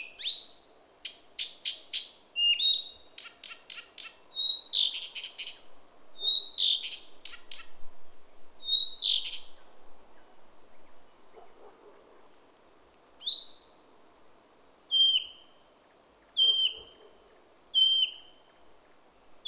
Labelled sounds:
Blyth's Reed Warbler (Acrocephalus dumetorum)